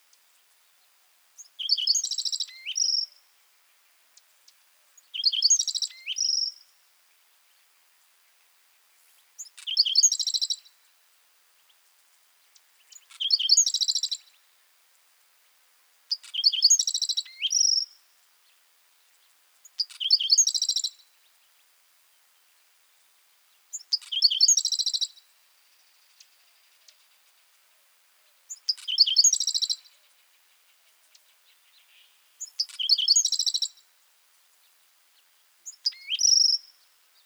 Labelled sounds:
Black-throated Sparrow (Amphispiza bilineata)
- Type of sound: song